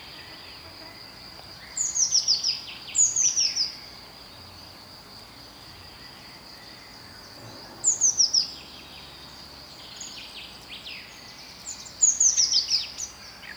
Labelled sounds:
Eurasian Blackcap (Sylvia atricapilla)